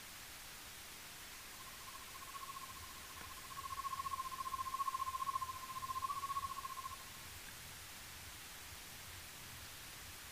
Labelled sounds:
Buff-fronted Owl (Aegolius harrisii)
- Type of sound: song
- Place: Três Barras, Santa Catarina, Brazil
- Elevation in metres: 800
- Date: 2021-09-03 20:30